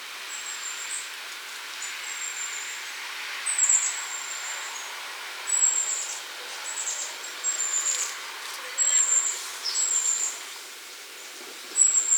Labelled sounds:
Long-tailed Tit (Aegithalos caudatus)
- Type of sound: call, song
- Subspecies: caudatus
- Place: Parfenovka, Irkutsky District, Irkutskaya oblast', Russian Federation
- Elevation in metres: 420
- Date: 2019-06-17 05:00